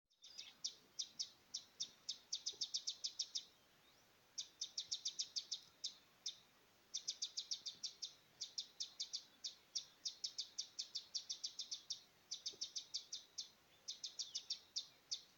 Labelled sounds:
Eastern Double-collared Sunbird (Cinnyris mediocris)
- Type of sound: call
- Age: adult
- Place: Arusha Np near fig tree point, Tanzania
- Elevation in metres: 4400
- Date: 2020-09-04